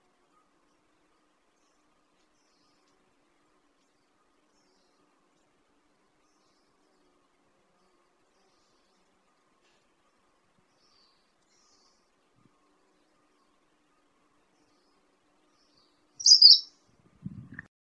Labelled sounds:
Davison's Leaf Warbler (Phylloscopus intensior)